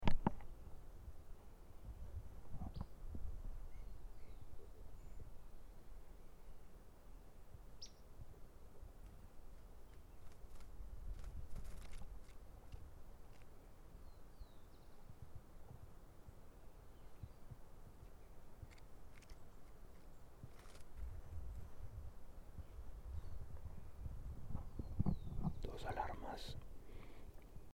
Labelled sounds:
Buff-winged Cinclodes (Cinclodes fuscus)
- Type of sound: alarm call
- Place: Río Guanacos (Vega Pérez), P.N. Los Glaciares, Santa Cruz, Argentina
- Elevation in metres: 900
- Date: 2018-12-16 00:00
- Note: López-Lanús (2019) Lenga Cinclodes. BLL508/11 (A)